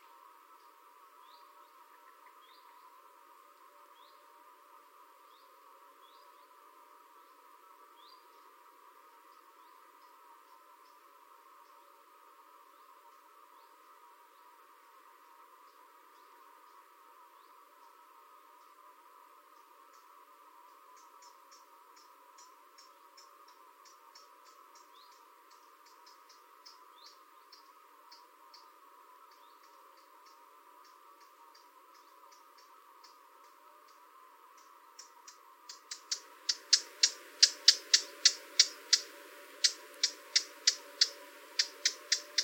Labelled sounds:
Eurasian Blackcap (Sylvia atricapilla)